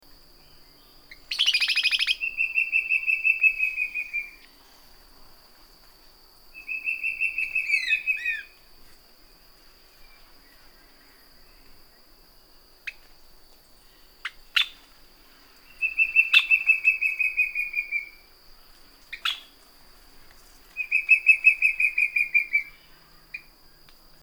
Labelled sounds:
Western Fire-eye (Pyriglena maura)
- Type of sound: call
- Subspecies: castanoptera
- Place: Santa Cecilia track, above Paquisha, Zamora-Chinchipe, Ecuador
- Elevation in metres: 1770
- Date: 2011-08-08 09:20
- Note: response to playback. Multiple call types from a male bird, with the female singing in the background